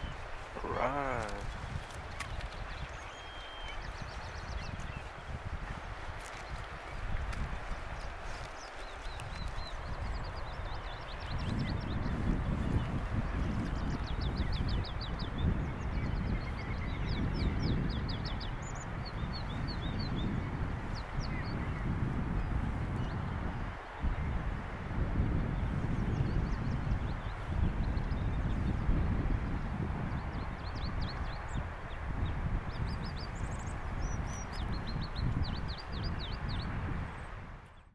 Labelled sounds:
Pallas's Leaf Warbler (Phylloscopus proregulus)
- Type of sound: song